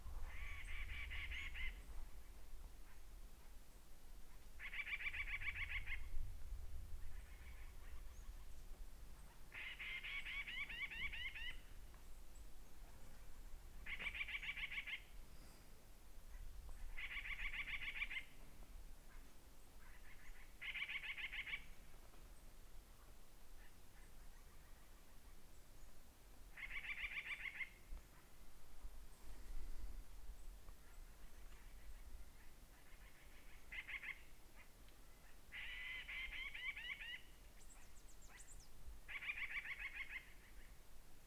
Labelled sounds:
Northern Mountain Cacique (Cacicus leucoramphus)
- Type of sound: call
- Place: Cundinamarca, Guasca, Reserva Forestal Río Blanco, Finca Carpatos, Palacio, Colombia
- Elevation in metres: 3000
- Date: 2016-01-10 06:30